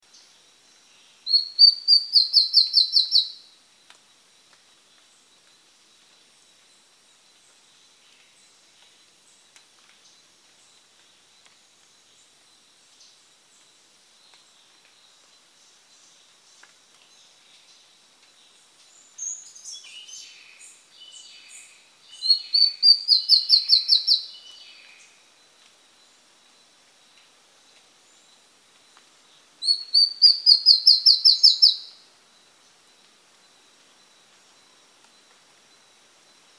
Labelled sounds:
Dull-mantled Antbird (Sipia laemosticta)
- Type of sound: song
- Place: Arenal Volcano NP (Peninsula sector), Alajuela, Costa Rica
- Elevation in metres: 600
- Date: 2019-02-02